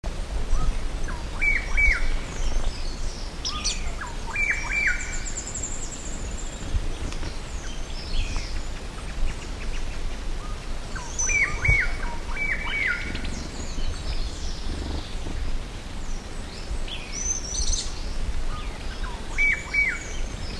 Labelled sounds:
Golden-winged Cacique (Cacicus chrysopterus)
- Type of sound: song
- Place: Calilegua NP, Jujuy, Argentina
- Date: 1997-01-10